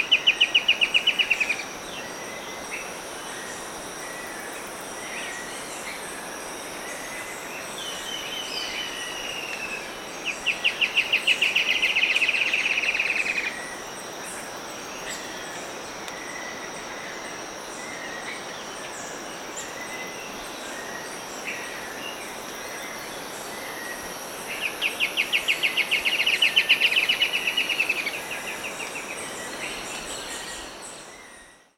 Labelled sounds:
Moustached Antwren (Myrmotherula ignota)
- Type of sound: song